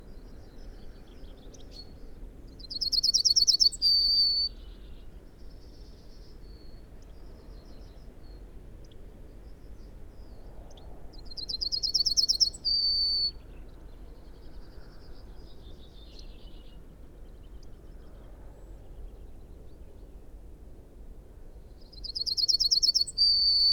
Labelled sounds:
Yellowhammer (Emberiza citrinella)
- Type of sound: song
- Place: Ryedale District (near West Heslerton), North Yorkshire, England, United Kingdom
- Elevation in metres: 160
- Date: 2016-02-23 08:00